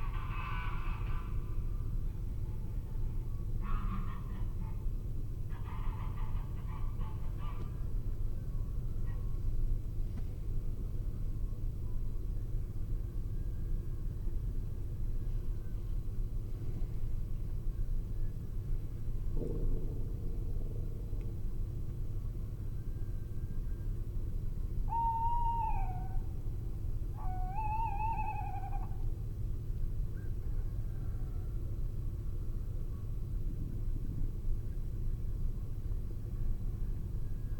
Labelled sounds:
Tawny Owl (Strix aluco)
- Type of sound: call